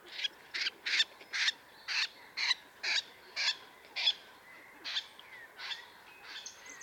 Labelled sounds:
Common Snipe (Gallinago gallinago)
- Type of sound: flight call
- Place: Hensies, Hainaut, Wallonie, Belgium
- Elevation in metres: 20
- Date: 2020-04-03 21:00